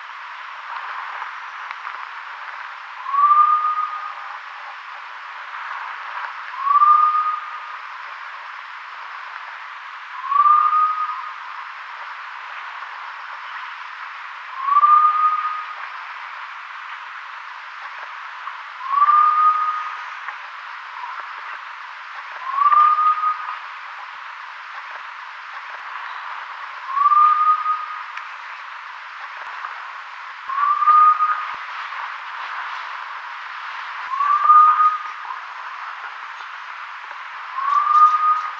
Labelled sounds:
Hill Partridge (Arborophila torqueola)
- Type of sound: song